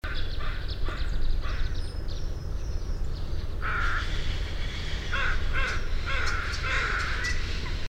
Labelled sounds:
American Crow (Corvus brachyrhynchos)
- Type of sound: call
- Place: Beddis Beach, Saltspring Island, BC, Canada
- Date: 2013-02-09 12:19